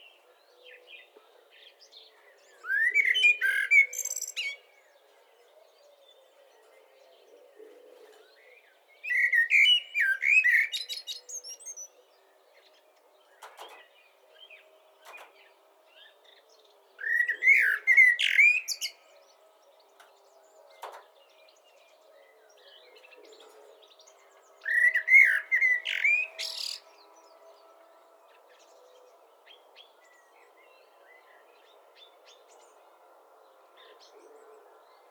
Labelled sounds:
Common Blackbird (Turdus merula)
- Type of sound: song